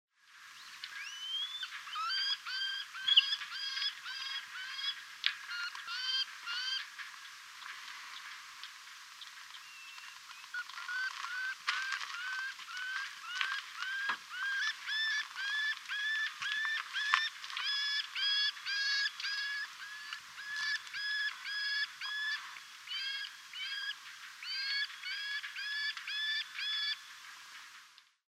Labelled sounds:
Greater Kestrel (Falco rupicoloides)
- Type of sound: call
- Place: P2250, Tangua, Western Cape, South Africa
- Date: 2017-09-19 08:00